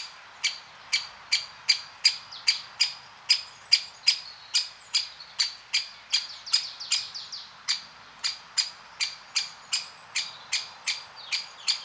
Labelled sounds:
Great Spotted Woodpecker (Dendrocopos major)
- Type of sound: call